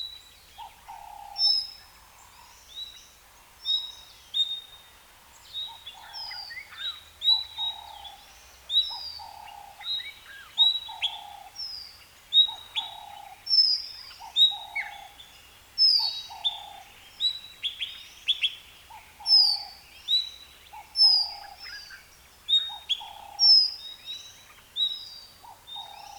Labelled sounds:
Arnot's Chat (Myrmecocichla arnotti)
- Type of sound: call